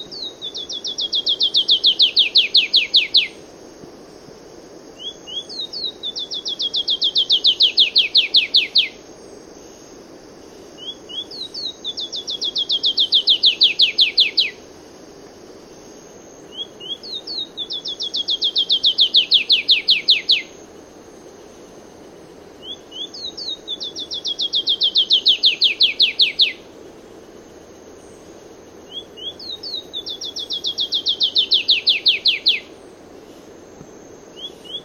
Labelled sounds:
Buff-rumped Warbler (Myiothlypis fulvicauda)